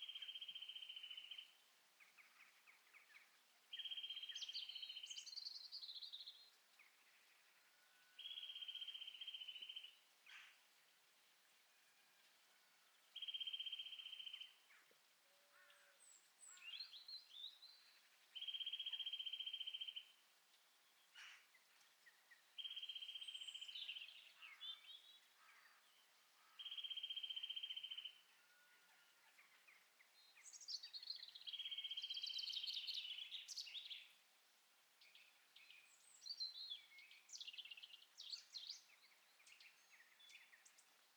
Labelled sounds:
Eurasian Nuthatch (Sitta europaea)